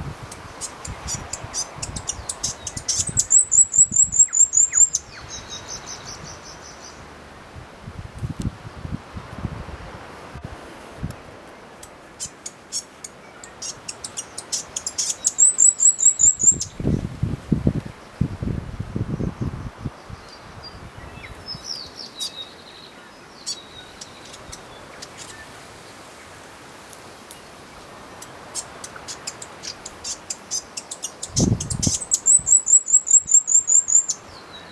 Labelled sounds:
New Zealand Fantail (Rhipidura fuliginosa)
- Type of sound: song